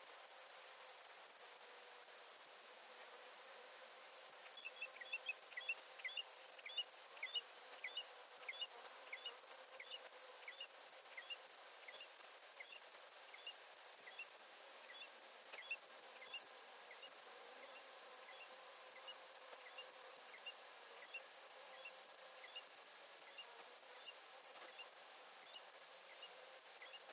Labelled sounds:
American Golden Plover (Pluvialis dominica)
- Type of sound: call